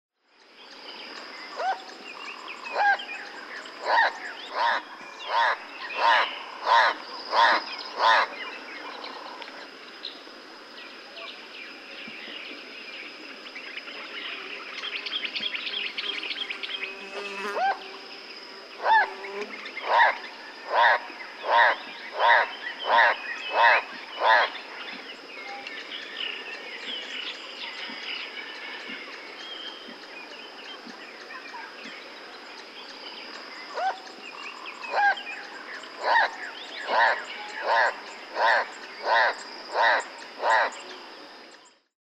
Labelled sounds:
Schalow's Turaco (Tauraco schalowi)
- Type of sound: song
- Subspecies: schalowi
- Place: Chiengi-Kaputa road, Luapula province, Zambia
- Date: 2016-09-20 07:00